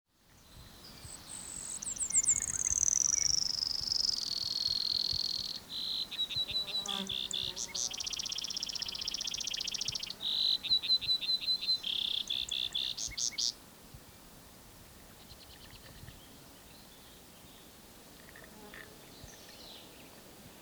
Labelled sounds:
Brewer's Sparrow (Spizella breweri)
- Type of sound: song
- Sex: male
- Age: adult
- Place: Okanagan-Similkameen A (near Osoyoos), Okanagan-Similkameen, British Columbia, Canada
- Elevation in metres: 800
- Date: 1992-06-17 08:30
- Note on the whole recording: Sennheiser stereo mics with Marantz tape deck